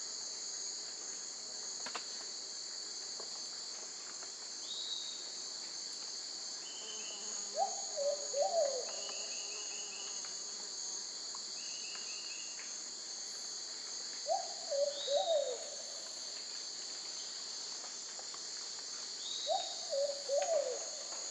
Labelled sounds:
Plumbeous Pigeon (Patagioenas plumbea)
- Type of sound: song